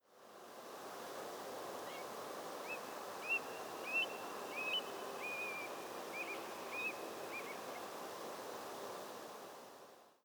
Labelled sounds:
Eurasian Stone-curlew (Burhinus oedicnemus)
- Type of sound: nocturnal flight call
- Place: Tarnos, Landes, Nouvelle-Aquitaine, France
- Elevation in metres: 40
- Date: 2021-10-08 01:38
- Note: filters used : high pass, fade in, fade out